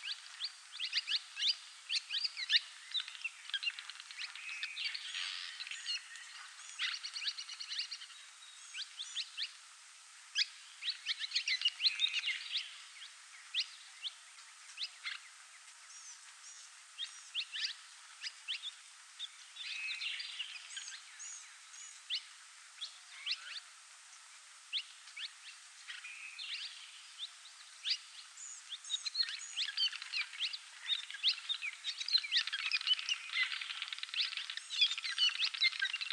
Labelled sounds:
Cave Swallow (Petrochelidon fulva)